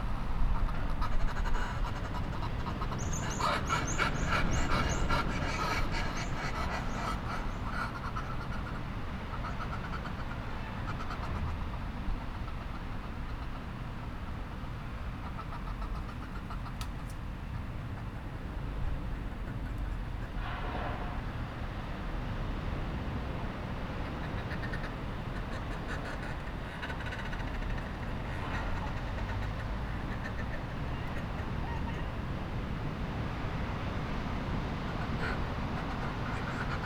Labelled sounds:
Northern Fulmar (Fulmarus glacialis)
- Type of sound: call